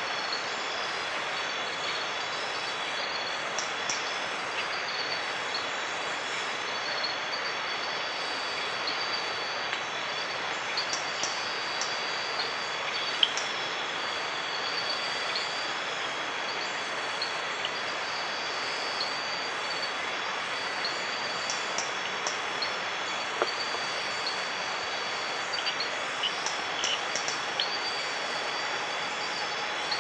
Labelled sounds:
Black-capped Screech Owl (Megascops atricapilla)
- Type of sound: song